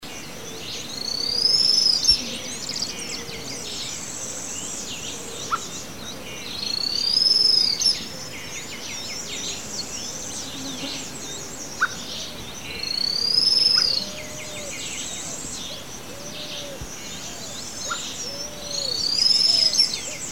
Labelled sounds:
Plain Inezia (Inezia inornata)
- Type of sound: song
- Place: Santiago del Estero: Destacamento El Guayacán, PN Copo, Argentina
- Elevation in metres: 180
- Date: 2021-11-14 06:23